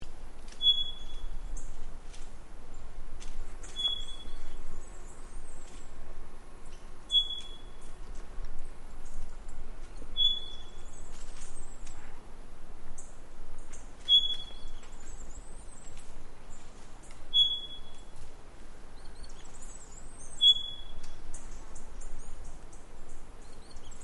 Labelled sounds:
Black-collared Jay (Cyanolyca armillata)
- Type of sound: call
- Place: FUNDEGAR ('Rio Blanco'), Manizales, Caldas, Colombia
- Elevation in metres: 2450
- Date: 2011-02-02 15:17